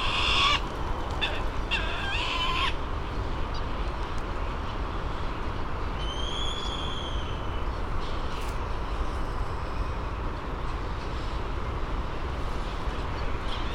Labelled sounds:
Bonin Petrel (Pterodroma hypoleuca)